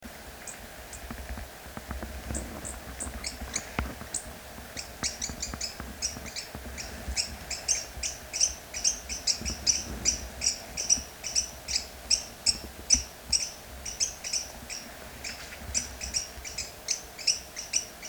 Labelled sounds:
White-lored Warbler (Myiothlypis conspicillata)
- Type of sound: call
- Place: Sierra Nevada de Santa Marta; on San Lorenzo Ridge, Colombia
- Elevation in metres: 2480
- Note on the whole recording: Previously published on AVoCet as AV9216. Certainty: 100%. ID determined by: not specifically indicated; recordist normally sees birds recorded and indicates if any question; matches XC cuts. GPS: xeno-canto. Habitat: in pine